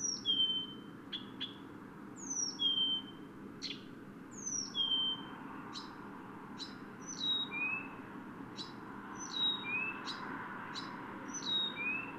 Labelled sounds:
Blyth's Reed Warbler (Acrocephalus dumetorum)
- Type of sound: song